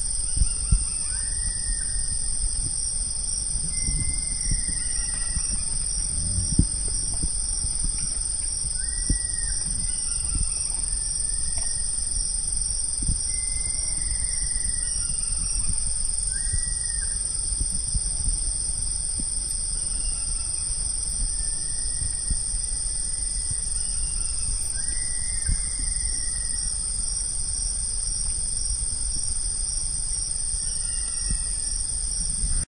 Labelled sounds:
Little Tinamou (Crypturellus soui)
- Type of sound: song